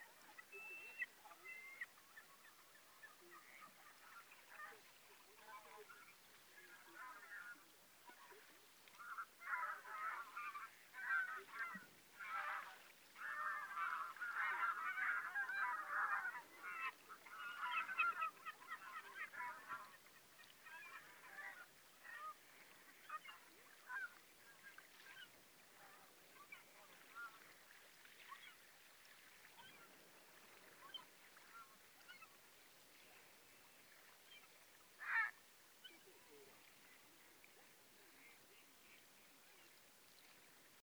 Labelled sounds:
Taiga Bean Goose (Anser fabalis)
- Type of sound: flight call